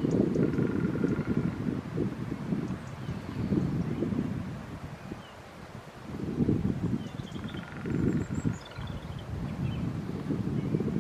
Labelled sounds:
Lesser Spotted Woodpecker (Dryobates minor)